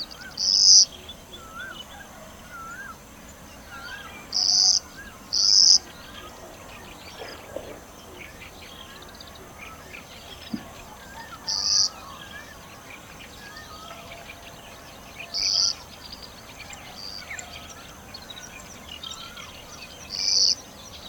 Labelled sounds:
Baikal Bush Warbler (Locustella davidi)
- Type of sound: song